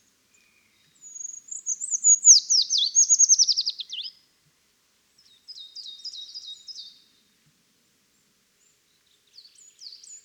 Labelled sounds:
Eurasian Treecreeper (Certhia familiaris)
- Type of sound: song
- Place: Saint-Pierre, Jura, Bourgogne-Franche-Comté, France
- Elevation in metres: 900
- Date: 2022-03-08 16:30